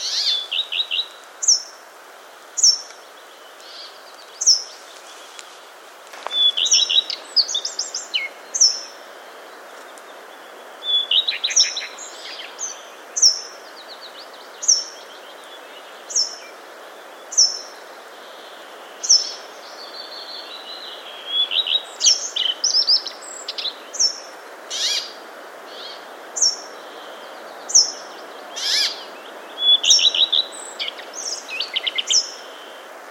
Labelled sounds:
Common Redstart (Phoenicurus phoenicurus)
- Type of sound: song